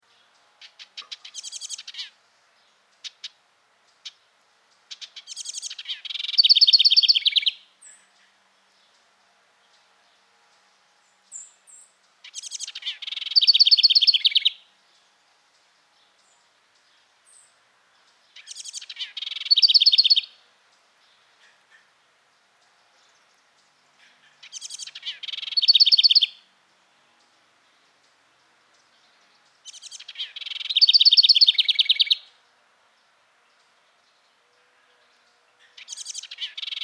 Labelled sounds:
House Wren (Troglodytes aedon)
- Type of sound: song
- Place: Cleveland Heights, Ohio, United States
- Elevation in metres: 276
- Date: 2010-05-15